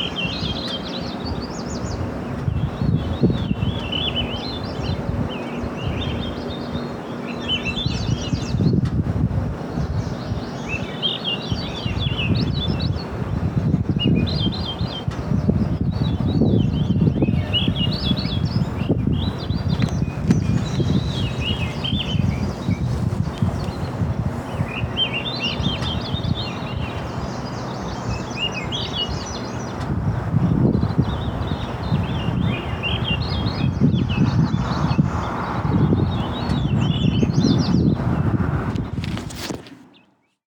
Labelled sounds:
Veery (Catharus fuscescens)
- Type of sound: song